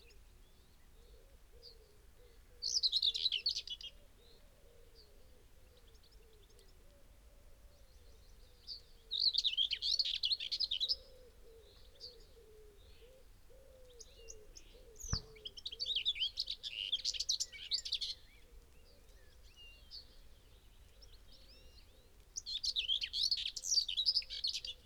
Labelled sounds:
Common Whitethroat (Curruca communis)
- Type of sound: song